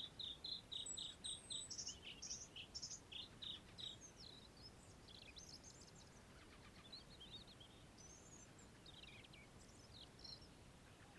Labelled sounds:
Bluethroat (Luscinia svecica)
- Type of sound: song